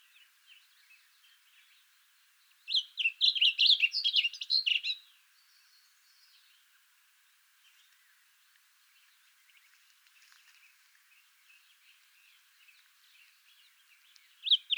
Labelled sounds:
Blue Grosbeak (Passerina caerulea)
- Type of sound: song